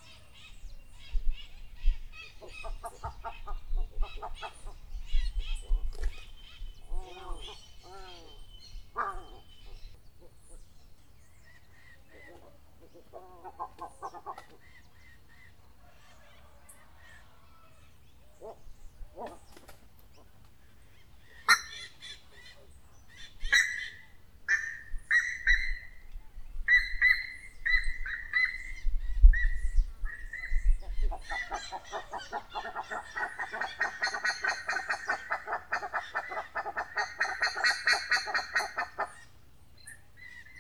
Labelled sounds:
Buff-necked Ibis (Theristicus caudatus)